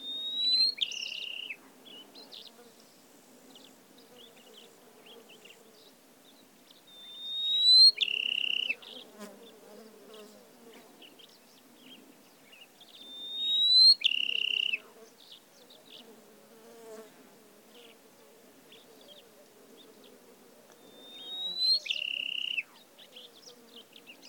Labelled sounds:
African Rock Pipit (Anthus crenatus)
- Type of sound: song